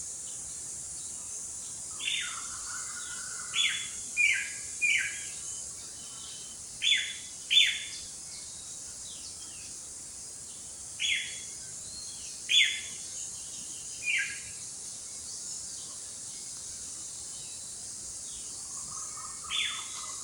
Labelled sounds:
Scarlet-rumped Cacique (Cacicus microrhynchus)
- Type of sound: song